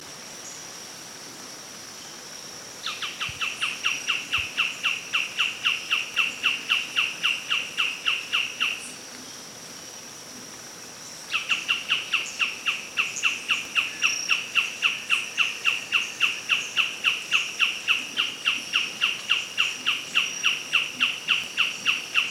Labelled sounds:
White-crowned Tapaculo (Scytalopus atratus)
- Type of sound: song
- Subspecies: nigricans
- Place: Campamento La Trampa, Tachira, Venezuela
- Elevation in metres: 1000
- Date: 2000-08-01 17:00
- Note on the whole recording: ID certainty 100%. (Archiv. tape 114 side B track 29 seq. D)